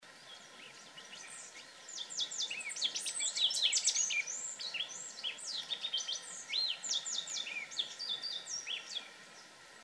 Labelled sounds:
Pale-naped Brushfinch (Atlapetes pallidinucha)
- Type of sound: song
- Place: Bogotá, Cerros orientales, Pico Águila, Senderos NE a SE de Monserrate, Colombia
- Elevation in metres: 2750
- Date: 2020-06-28 07:45